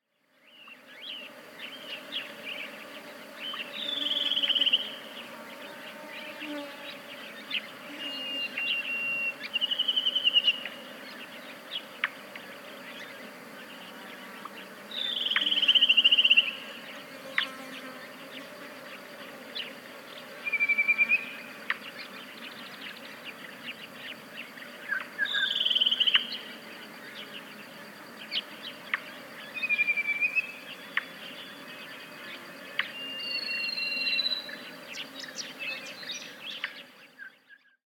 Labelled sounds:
Rufous Songlark (Cincloramphus mathewsi)
- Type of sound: song
- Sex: male
- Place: White Cliffs, Central Darling Shire Council, New South Wales, Australia
- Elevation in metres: 160
- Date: 2020-08-25 16:30